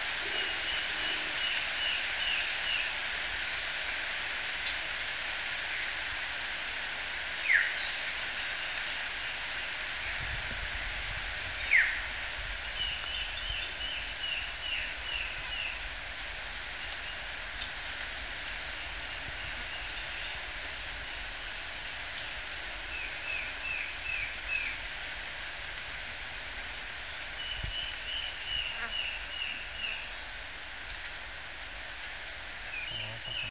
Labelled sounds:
Cayenne Jay (Cyanocorax cayanus)
- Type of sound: call